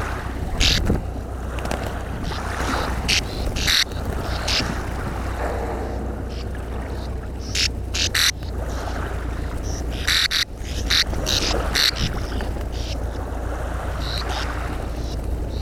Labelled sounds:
Sand Martin (Riparia riparia)